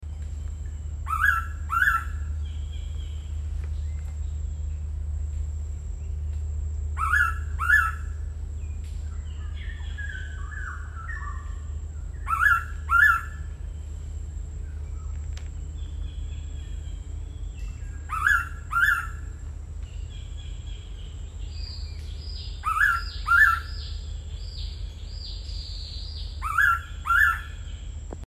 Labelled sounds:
Mangrove Pitta (Pitta megarhyncha)
- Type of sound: song
- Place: Singapore
- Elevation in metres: 10
- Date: 2023-02-16 10:30
- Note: Bird observed foraging on ground in mangrove habitat